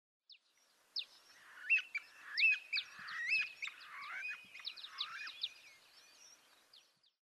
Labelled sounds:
Ground Woodpecker (Geocolaptes olivaceus)
- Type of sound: call
- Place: Sani Pass road, Kwazulu-Natal, South Africa
- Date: 2014-10-28 09:00